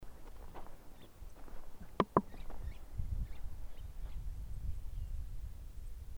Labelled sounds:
Citron-headed Yellow Finch (Sicalis luteocephala)
- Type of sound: call
- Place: Rio Seco, Yavi, Jujuy, Argentina
- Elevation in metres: 3500
- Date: 2012-02-14 15:00